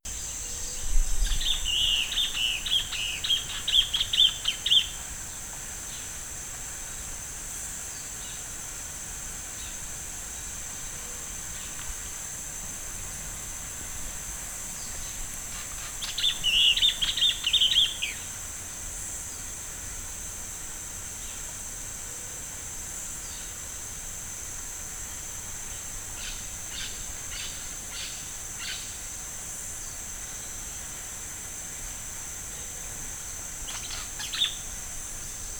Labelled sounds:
Yellow-bellied Elaenia (Elaenia flavogaster)
- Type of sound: song
- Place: Torti, Panama
- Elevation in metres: 120
- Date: 2017-12-21 17:40